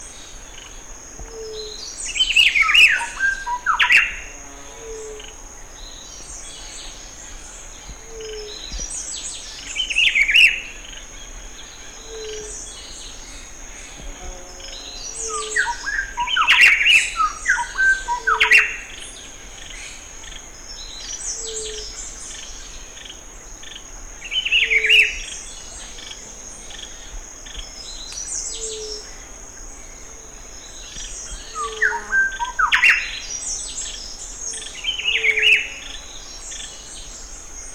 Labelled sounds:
Rufous-browed Peppershrike (Cyclarhis gujanensis)
- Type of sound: song
- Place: Palmichal area, Carabobo, Venezuela
- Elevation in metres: 600
- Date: 1995-06-04 09:00
- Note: ID certainty 100%. (Archiv. tape 18 side B track 13 seq. A)